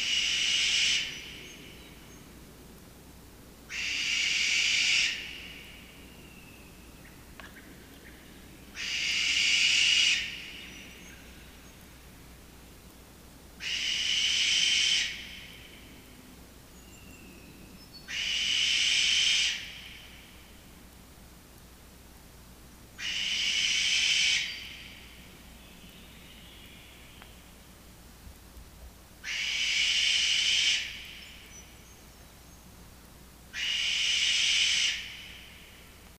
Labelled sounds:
Greater Sooty Owl (Tyto tenebricosa)
- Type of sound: call